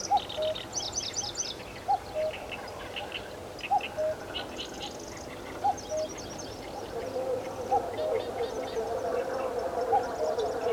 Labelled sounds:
Pallas's Grasshopper Warbler (Helopsaltes certhiola)
- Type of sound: song